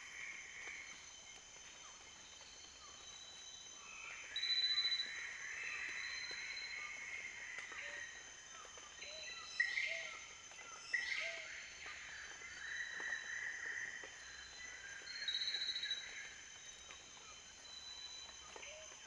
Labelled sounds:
Standardwing (Semioptera wallacii)
- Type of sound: song